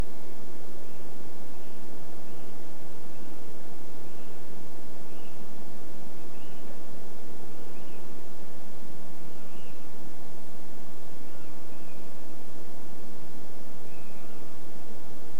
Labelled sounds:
Little Owl (Athene noctua)
- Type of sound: call
- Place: Beaumont-lès-Valence, Drôme, Auvergne-Rhône-Alpes, France
- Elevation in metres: 150
- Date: 2020-04-04 02:42